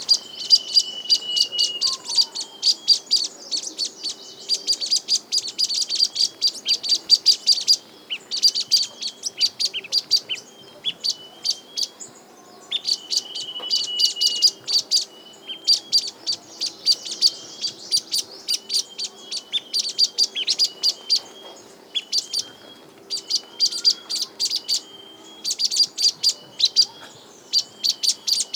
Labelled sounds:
Bar-throated Minla (Actinodura strigula)
- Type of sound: call
- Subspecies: castanicauda
- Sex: female, male
- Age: adult
- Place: Ang Ka Summit Trail, Doi Inthanon National Park, Thailand
- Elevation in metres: 2500
- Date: 2024-02-27 06:30